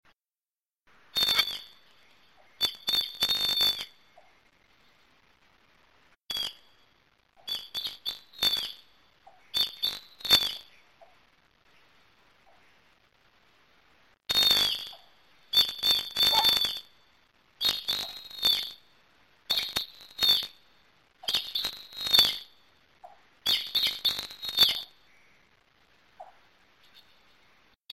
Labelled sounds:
Javan Hawk-Eagle (Nisaetus bartelsi)
- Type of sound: B
- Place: Alas Purwo National Park, Indonesia
- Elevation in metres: 5
- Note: perhaps it's an immature individual